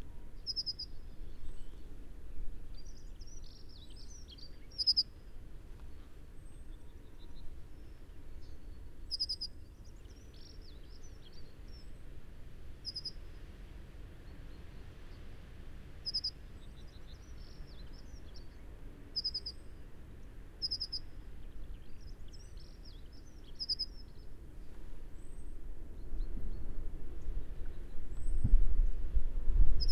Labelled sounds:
Dunnock (Prunella modularis)
- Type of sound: call